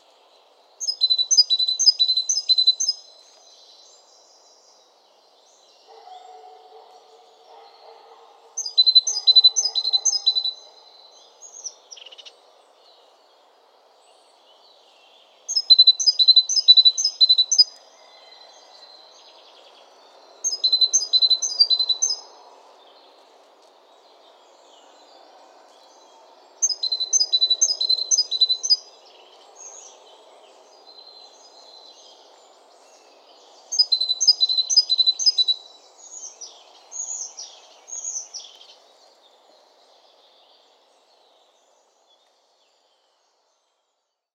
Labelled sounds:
Great Tit (Parus major)